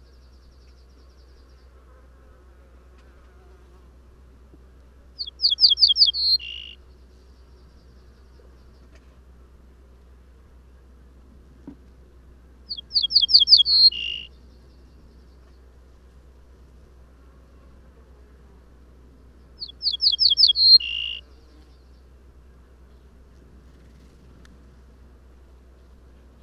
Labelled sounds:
Ortolan Bunting (Emberiza hortulana)
- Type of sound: song